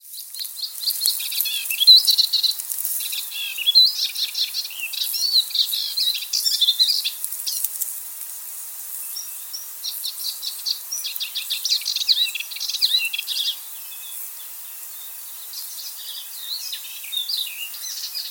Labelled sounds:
Melodious Warbler (Hippolais polyglotta)
- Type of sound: song
- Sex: male
- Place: Pinhal da Gelfa (near Vila Praia de Âncora), Caminha, Viana do Castelo, Portugal
- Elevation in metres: 10
- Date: 2022-05-21 12:11